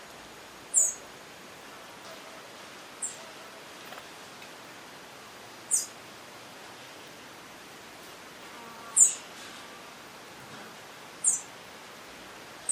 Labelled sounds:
Blue Dacnis (Dacnis cayana)
- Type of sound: call, song
- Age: adult
- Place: Santa Rita do Novo Destino, Goiás, Chácara Jayrson, Brazil
- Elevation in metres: 500
- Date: 2022-06-17 13:00